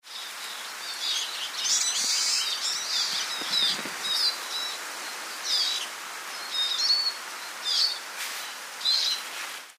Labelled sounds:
Eurasian Siskin (Spinus spinus)
- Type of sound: Call
- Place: Pratas Island, Taiwan
- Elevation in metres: 1
- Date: 2010-11-02 07:04
- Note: A flock of birds calling, with Sony PCM M-10